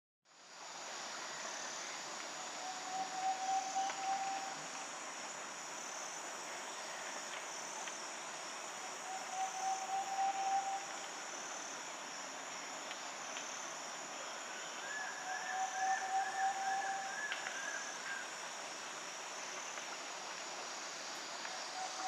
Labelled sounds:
Thrush-like Antpitta (Myrmothera campanisona)
- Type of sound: song
- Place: ZF2 km 34, 80km north of Manaus, Brazil
- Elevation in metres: 110
- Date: 2014-07-21 10:00